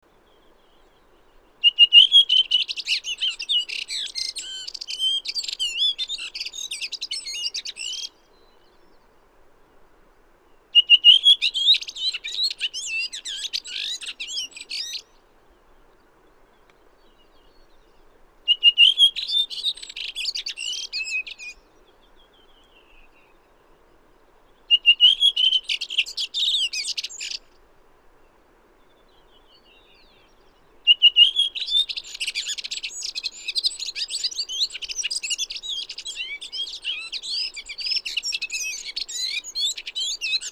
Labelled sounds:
Redwing (Turdus iliacus)
- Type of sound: song
- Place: Berlevåg, Finnmark, Norway
- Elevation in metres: 240
- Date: 2004-06-19